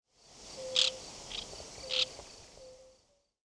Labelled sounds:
White-winged Tern (Chlidonias leucopterus)
- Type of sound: flight call
- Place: Pidkormillya, Lyubeshivs'kyi district, Volyn Oblast, Ukraine
- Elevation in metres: 140
- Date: 2023-05-16 15:20